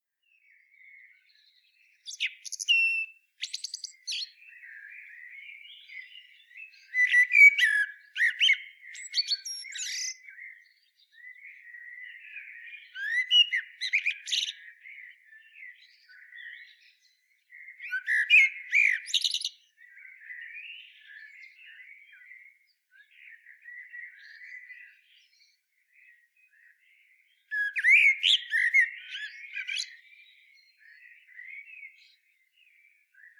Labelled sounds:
Common Blackbird (Turdus merula)
- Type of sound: song
- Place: Essen-Werden, Ruhrgebiet, Nordrhein-Westfalen, Germany
- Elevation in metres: 90
- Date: 2016-07-14 04:31